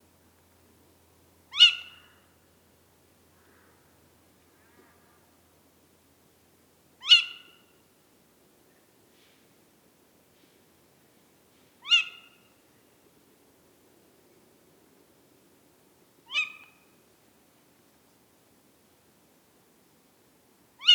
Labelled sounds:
Tawny Owl (Strix aluco)
- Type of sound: call
- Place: Great Britain (near Capheaton), Northumberland, England, United Kingdom
- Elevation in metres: 190
- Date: 1994-09-18 05:00
- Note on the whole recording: ke-wick